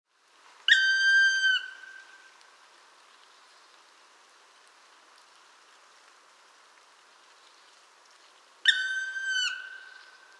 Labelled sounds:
Black Woodpecker (Dryocopus martius)
- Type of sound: call, song
- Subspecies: martius
- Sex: male
- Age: adult
- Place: Gmina Izabelin, Powiat warszawski zachodni, Mazowieckie, Poland
- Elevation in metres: 90
- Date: 2021-02-20 15:00